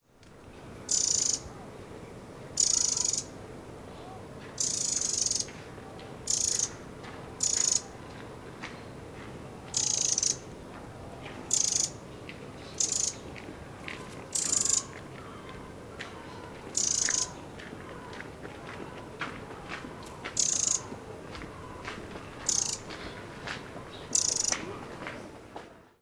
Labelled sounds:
Eurasian Wren (Troglodytes troglodytes)
- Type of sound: alarm call
- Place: Iles du Frioul, Marseille, Bouches-du-Rhône, Provence-Alpes-Côte d'Azur, France
- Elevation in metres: 10
- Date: 2015-10-17 09:45
- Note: Wintering bird